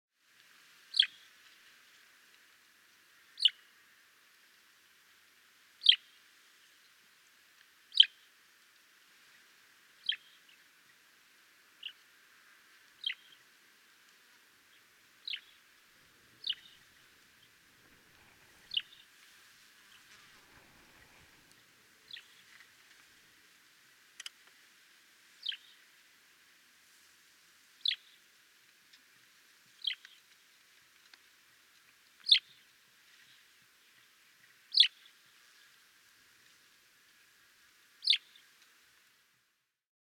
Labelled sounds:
Rufous-banded Miner (Geositta rufipennis)
- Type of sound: call
- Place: Pampa de Achala, Córdoba, Argentina
- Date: 2013-10-26 10:00